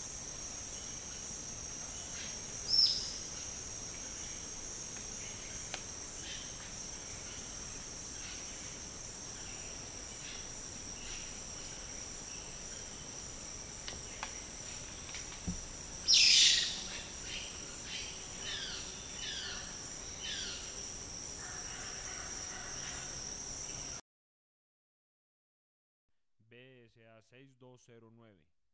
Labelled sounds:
Sulphury Flycatcher (Tyrannopsis sulphurea)